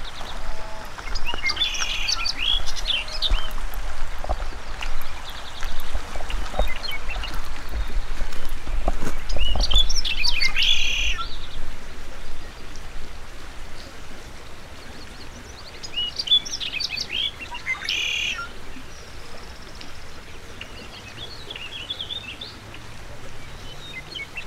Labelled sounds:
Orchard Oriole (Icterus spurius)
- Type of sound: song